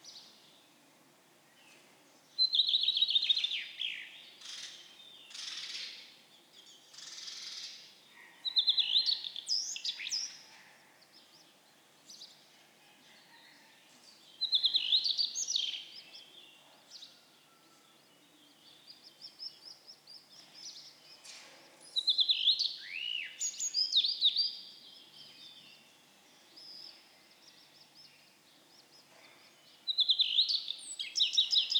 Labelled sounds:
Common Redstart (Phoenicurus phoenicurus)